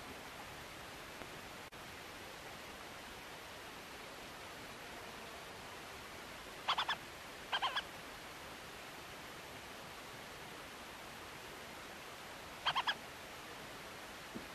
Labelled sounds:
Collared Pratincole (Glareola pratincola)